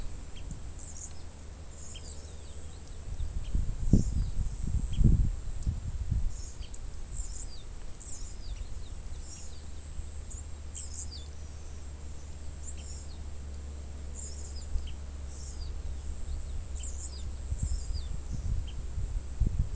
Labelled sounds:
Alder Flycatcher (Empidonax alnorum)
- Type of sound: call
- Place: La Paz, La Paz, Departamento de La Paz, Honduras
- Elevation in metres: 850
- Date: 2023-05-13 12:00